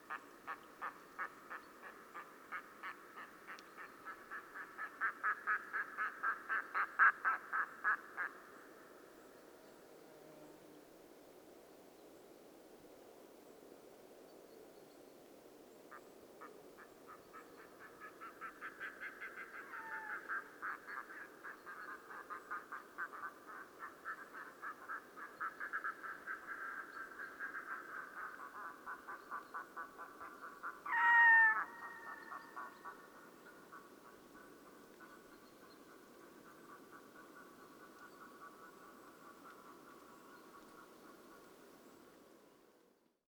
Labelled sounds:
Red-throated Loon (Gavia stellata)